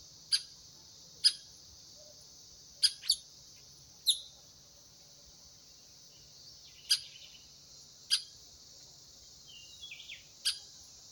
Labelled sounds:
Streaked Flycatcher (Myiodynastes maculatus)
- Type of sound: song